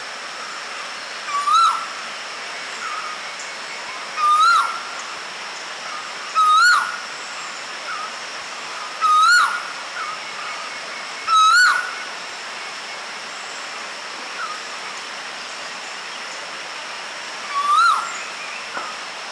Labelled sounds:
Asian Koel (Eudynamys scolopaceus)
- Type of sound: song
- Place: Thurusevana Road, Ratnapura, Sabaragamuwa Province, Sri Lanka
- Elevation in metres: 320
- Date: 2007-03-08 07:00
- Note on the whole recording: One male in lower storey along river at Kudawa bridge